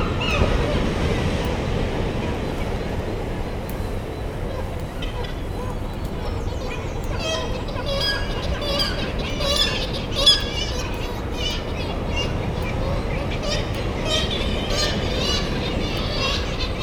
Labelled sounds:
Black-legged Kittiwake (Rissa tridactyla)